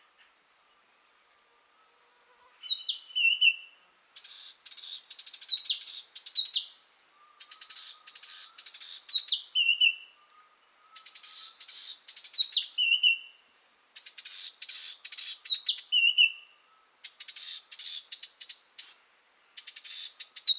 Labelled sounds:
Fawn-breasted Wren (Cantorchilus guarayanus)
- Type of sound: subsong
- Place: San Joaquin (near Puerto Ustarez), Mamore, Departamento del Beni, Bolivia
- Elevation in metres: 140
- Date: 2022-01-27 16:14